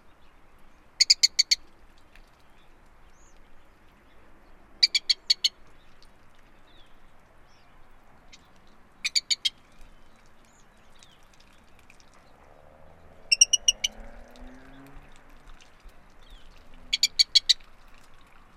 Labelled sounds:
Virginia Rail (Rallus limicola)
- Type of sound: call